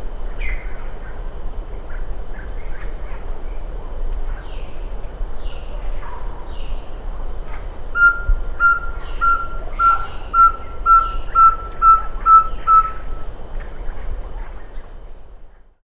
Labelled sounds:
Rusty-belted Tapaculo (Liosceles thoracicus)
- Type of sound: song